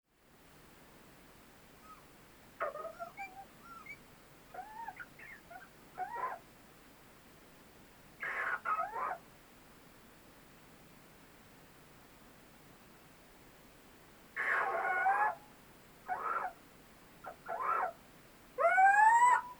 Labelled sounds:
Little Owl (Athene noctua)
- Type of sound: call, duet
- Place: Near Meltham, West Yorkshire, England, United Kingdom
- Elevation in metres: 220
- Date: 2022-03-29 02:25
- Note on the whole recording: Unattended recording of courtship calls at nest site